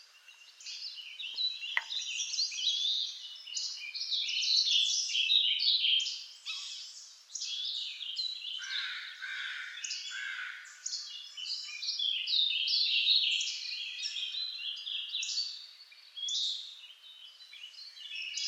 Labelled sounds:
Warbling Vireo (Vireo gilvus)
- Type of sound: song